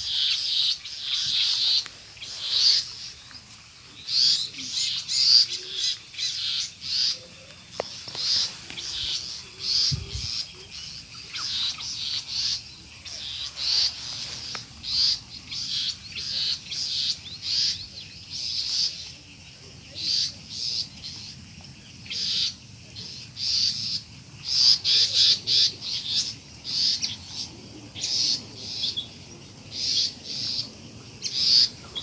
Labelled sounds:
Broad-billed Flycatcher (Myiagra ruficollis)
- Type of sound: call